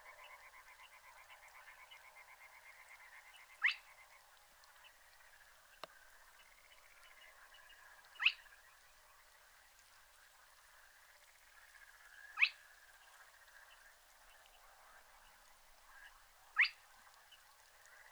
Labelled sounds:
Spotted Crake (Porzana porzana)
- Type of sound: song